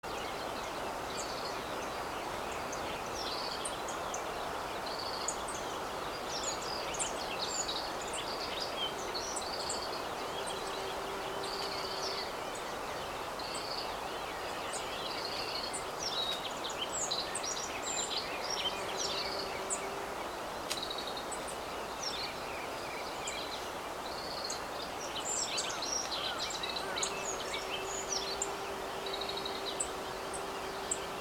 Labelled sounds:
Grey-capped Greenfinch (Chloris sinica)
- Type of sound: call, song
- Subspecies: ussuriensis
- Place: Mikhaylovskiy rayon, Primorskiy kray, Russian Federation
- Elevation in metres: 260
- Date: 2015-04-28 06:30